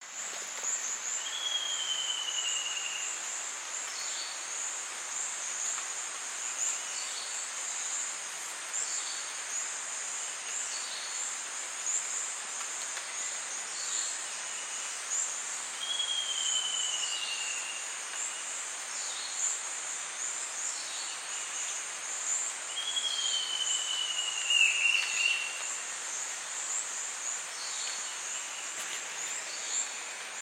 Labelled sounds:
Trilling Gnatwren (Ramphocaenus melanurus)
- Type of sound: song
- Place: Ancón, Panamá, Panamá, Panama
- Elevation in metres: 140
- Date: 2018-06-21 07:00
- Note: Not the best recording. Bird was softly singing 20ft or more in a vine tangle and mostly stationary